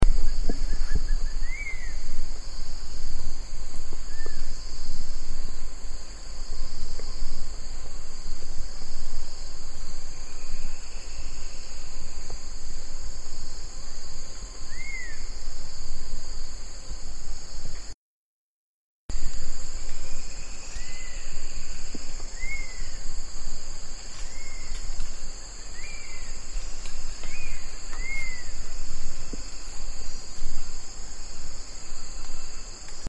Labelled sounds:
Black Hawk-Eagle (Spizaetus tyrannus)
- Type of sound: call
- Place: Manu Learning Center, Madre de Dios, Peru
- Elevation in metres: 500
- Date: 2011-07-09 10:35
- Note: Two parts, separated only by seconds. Bird flying high above high canopy. Habitat is advanced secondary forest